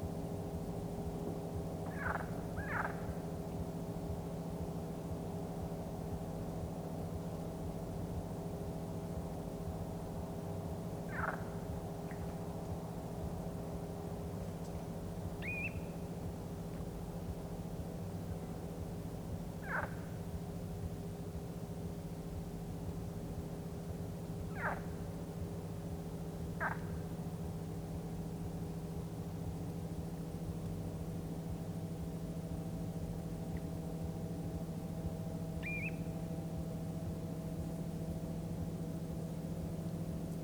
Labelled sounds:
Common Ringed Plover (Charadrius hiaticula)
- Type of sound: call